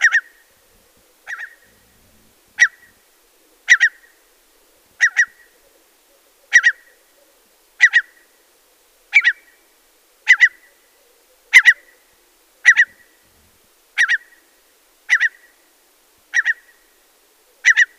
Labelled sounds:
Eurasian Whimbrel (Numenius phaeopus)
- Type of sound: call